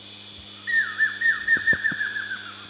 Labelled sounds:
Buff-throated Woodcreeper (Xiphorhynchus guttatus)
- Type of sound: song
- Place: Cocha Cashu Biological Station, Manu National Park, Peru
- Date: 2001-09-23
- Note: single song 2. Habitat: Evergreen lowland forest, Flood plain forest. Ref: CC10B495